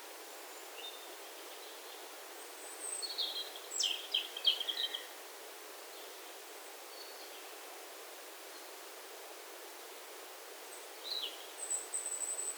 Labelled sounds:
European Robin (Erithacus rubecula)
- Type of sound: song